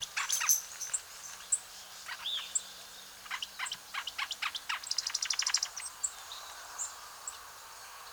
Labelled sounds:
White-throated Towhee (Melozone albicollis)
- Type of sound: call
- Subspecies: albicollis
- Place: Guadalupe Hidalgo, Soledad Etla, Oaxaca, Mexico
- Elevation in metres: 1600
- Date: 2022-10-19 08:55